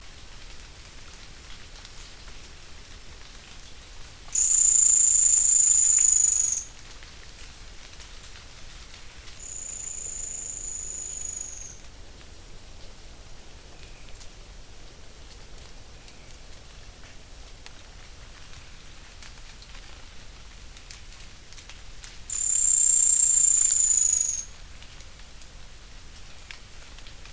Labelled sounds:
Ochre-collared Piculet (Picumnus temminckii)
- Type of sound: song
- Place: Itapoá - Volta Velha, Santa Catarina, Brazil
- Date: 2004-08-09 09:30
- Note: ID certainty 100%. (Archiv. tape 333 side B track 24 seq. A)